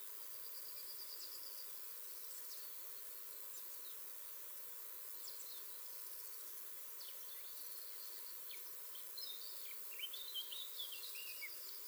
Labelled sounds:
Eurasian Blackcap (Sylvia atricapilla)
- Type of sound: song